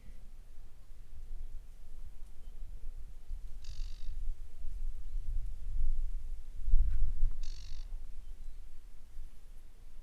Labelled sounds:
Blyth's Reed Warbler (Acrocephalus dumetorum)
- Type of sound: call